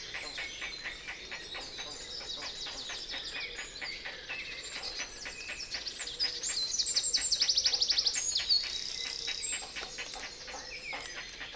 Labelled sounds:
Grey Heron (Ardea cinerea)